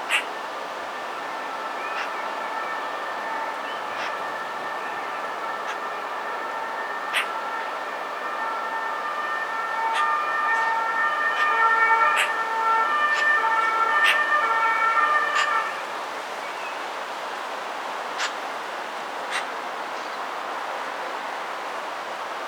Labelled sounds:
Eurasian Magpie (Pica pica)
- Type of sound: call